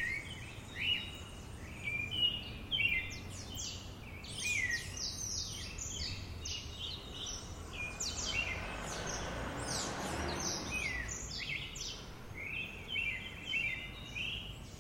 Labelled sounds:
Black-billed Thrush (Turdus ignobilis)
- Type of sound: dawn song